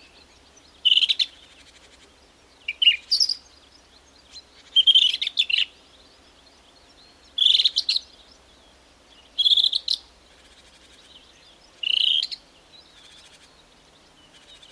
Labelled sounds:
Rufous-tailed Scrub Robin (Cercotrichas galactotes)
- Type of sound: song